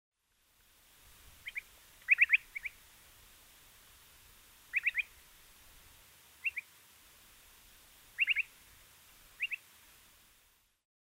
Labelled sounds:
Upland Sandpiper (Bartramia longicauda)
- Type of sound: 'Batuitui' call
- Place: Bajos Submeridionales (alrededores de La Cigueña), Vera, Santa Fe, Argentina